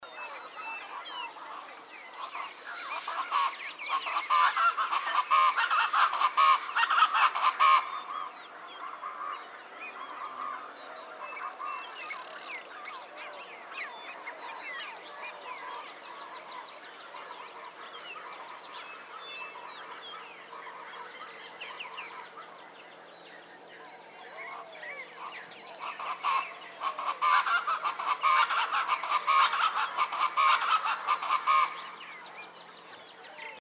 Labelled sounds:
Rufous-vented Chachalaca (Ortalis ruficauda)
- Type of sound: song
- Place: Finca Campo Alegre, Arauca, Colombia
- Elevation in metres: 120
- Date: 2022-11-07 06:10